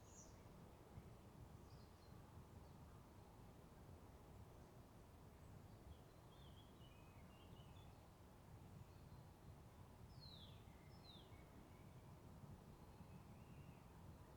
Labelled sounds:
Common Chiffchaff (Phylloscopus collybita)